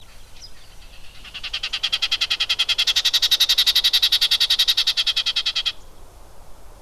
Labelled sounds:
Boucard's Wren (Campylorhynchus jocosus)
- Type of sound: song
- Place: Monte Alban, Oaxaca, Mexico
- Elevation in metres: 1500
- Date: 2001-03-13 08:30
- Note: ID certainty 100%. (Archiv. tape 122 side A track 17 seq. A)